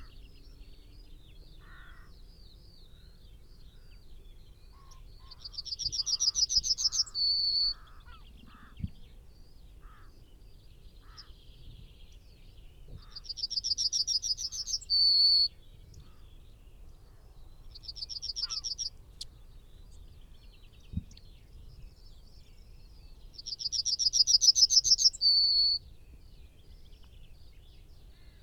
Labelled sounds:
Yellowhammer (Emberiza citrinella)
- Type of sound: song